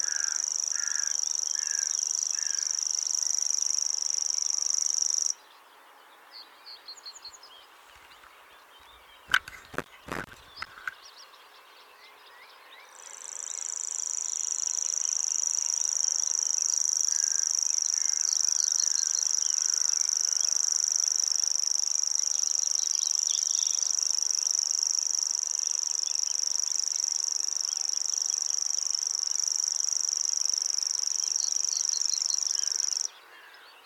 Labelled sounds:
Common Grasshopper Warbler (Locustella naevia)
- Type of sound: song